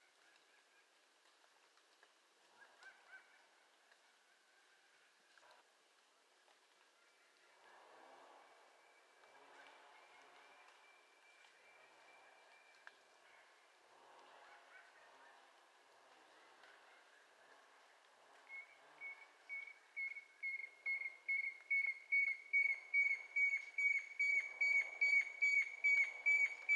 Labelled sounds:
Eared Quetzal (Euptilotis neoxenus)
- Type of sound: song